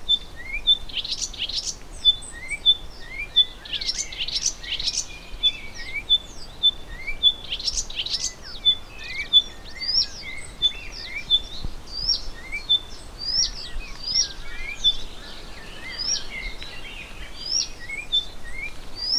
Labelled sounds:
Blyth's Reed Warbler (Acrocephalus dumetorum)
- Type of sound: song